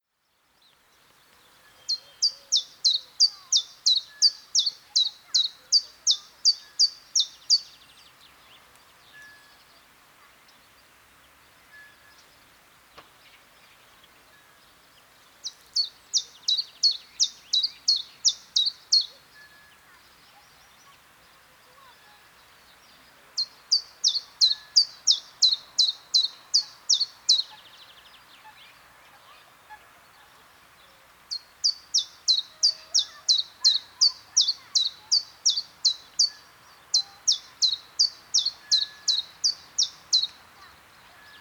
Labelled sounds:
Common Chiffchaff (Phylloscopus collybita)
- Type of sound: song
- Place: Tychy, Tychy, śląskie, Poland
- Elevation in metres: 260
- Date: 2019-04-02 14:30